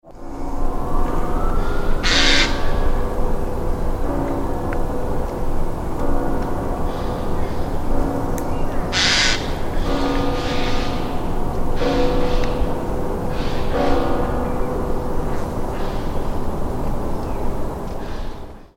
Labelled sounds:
Eurasian Jay (Garrulus glandarius)
- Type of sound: alarm call
- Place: A Selva Negra, Santiago de Compostela, A Coruña, Galicia, Spain
- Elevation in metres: 340
- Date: 2021-01-16 13:00